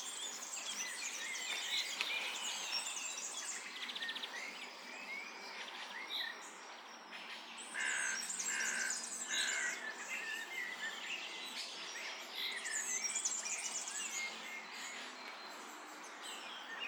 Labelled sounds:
European Serin (Serinus serinus)
- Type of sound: call